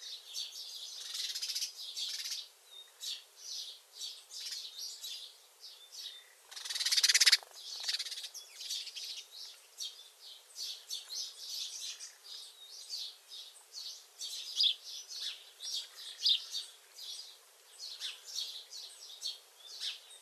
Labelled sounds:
House Sparrow (Passer domesticus)